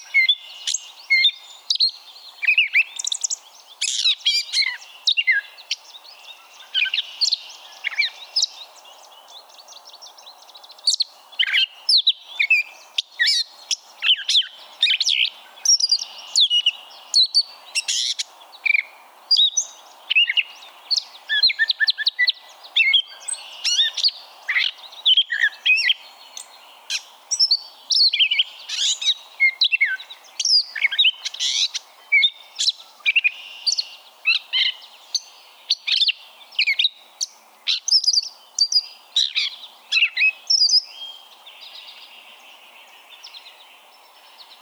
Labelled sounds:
Grey Catbird (Dumetella carolinensis)
- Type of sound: song